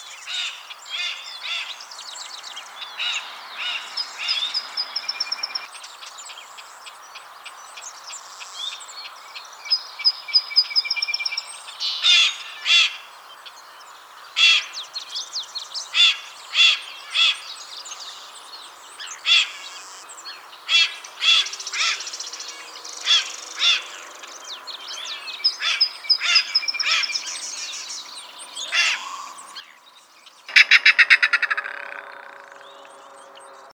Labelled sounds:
Ridgway's Rail (Rallus obsoletus)
- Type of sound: call